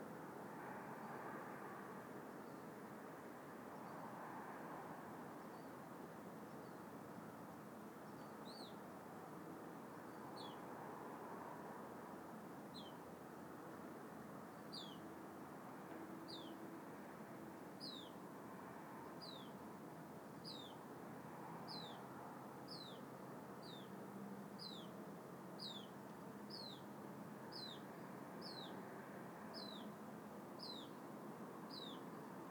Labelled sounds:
Black Phoebe (Sayornis nigricans)
- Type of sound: call, song
- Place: Arcata, Humboldt County, California, United States
- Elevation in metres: 10
- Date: 2015-09-04 06:27